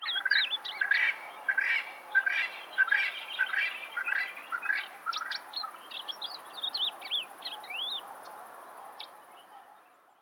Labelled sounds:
Double-spurred Spurfowl (Pternistis bicalcaratus)
- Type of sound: song
- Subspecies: bicalcaratus
- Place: Yenne-Tode, Rufisque, Dakar, Senegal
- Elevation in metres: 0
- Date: 2019-12-15 09:00